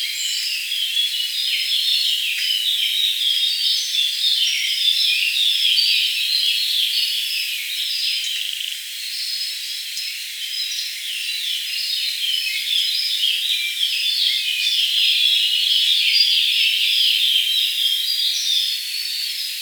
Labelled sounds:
Pemba Sunbird (Cinnyris pembae)
- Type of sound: song